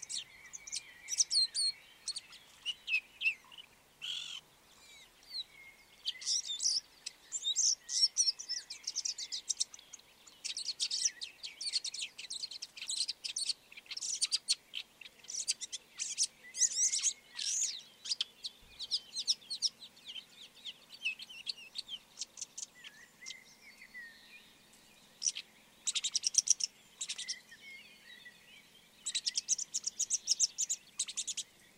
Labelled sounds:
Red-backed Shrike (Lanius collurio)